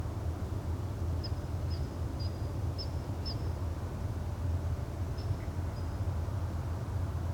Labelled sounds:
Eurasian Coot (Fulica atra)
- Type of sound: nocturnal flight call
- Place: Les Molières, Essonne, Île-de-France, France
- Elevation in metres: 170
- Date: 2022-02-02 22:30